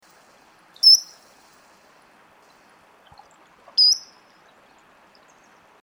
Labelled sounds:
Three-banded Plover (Charadrius tricollaris)
- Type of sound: call
- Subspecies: tricollaris
- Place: Melka Ghebdu, Amhara, Ethiopia
- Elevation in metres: 1300
- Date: 2015-12-08